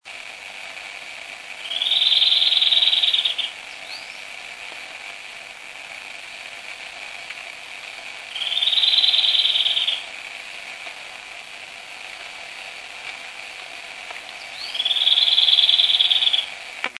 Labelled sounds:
Scalloped Antbird (Myrmoderus ruficauda)
- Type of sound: song
- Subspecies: soror
- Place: Estação Ecológica de Murici, Alagoas, Brazil
- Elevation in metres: 550
- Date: 2003-08-17 09:30